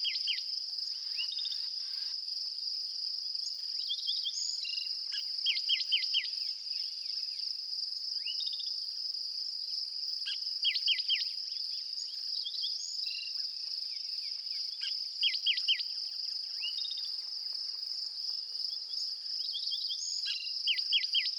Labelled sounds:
Canyon Towhee (Melozone fusca)
- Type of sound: dawn song